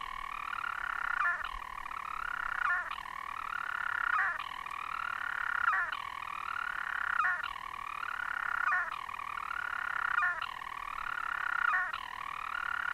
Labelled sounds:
European Storm Petrel (Hydrobates pelagicus)
- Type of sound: song